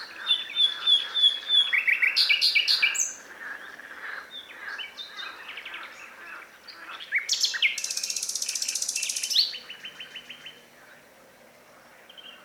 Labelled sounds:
Common Nightingale (Luscinia megarhynchos)
- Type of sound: song